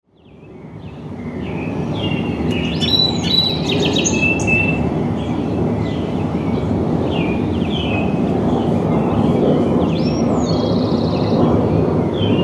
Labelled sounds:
Song Sparrow (Melospiza melodia)
- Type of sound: song
- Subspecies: mexicana
- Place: Álvaro Obregón, Ciudad de México, Mexico
- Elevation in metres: 2300
- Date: 2022-04-06 06:03